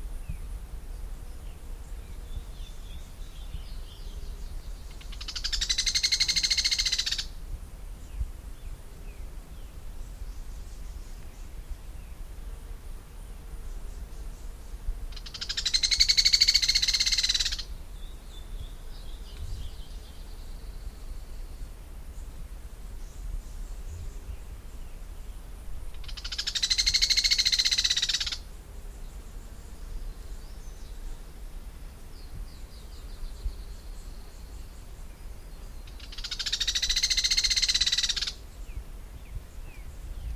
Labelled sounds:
Buff-browed Foliage-gleaner (Syndactyla rufosuperciliata)
- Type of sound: song